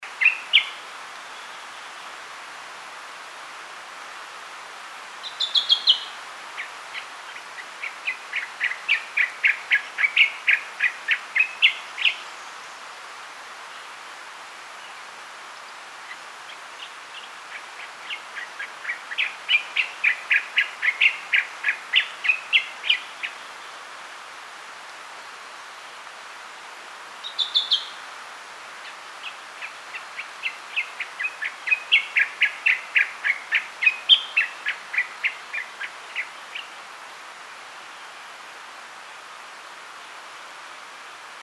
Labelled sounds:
Yellow-whiskered Greenbul (Eurillas latirostris)
- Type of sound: song
- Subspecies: latirostris
- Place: Kirinyaga County, Kenya
- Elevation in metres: 1950
- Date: 2018-11-13 12:10